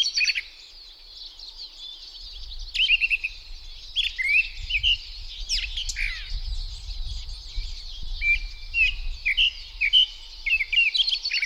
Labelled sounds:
Song Thrush (Turdus philomelos)
- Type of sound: song